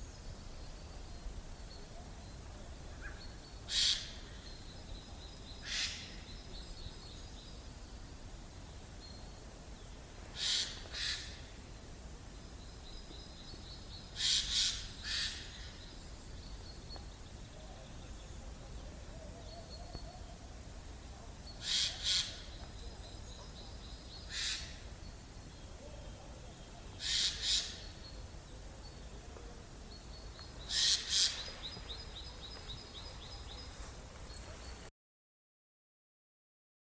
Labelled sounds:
Eurasian Jay (Garrulus glandarius)
- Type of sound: call